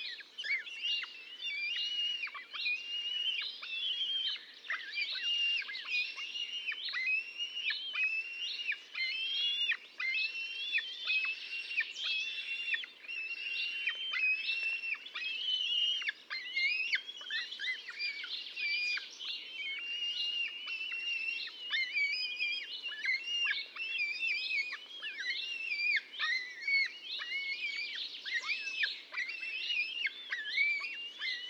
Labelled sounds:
White-tailed Eagle (Haliaeetus albicilla)
- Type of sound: begging call